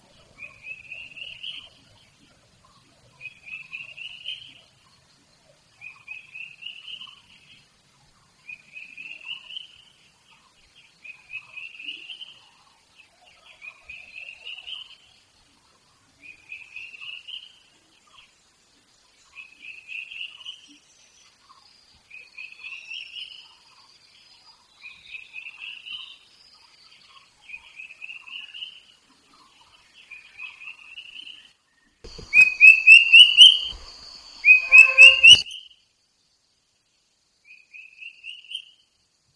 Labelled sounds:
Square-tailed Drongo-Cuckoo (Surniculus lugubris)
- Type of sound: song
- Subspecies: brachyurus
- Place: Tapan Road, West Sumatra, Sumatra, Indonesia
- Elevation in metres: 1100
- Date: 2015-03-01 09:00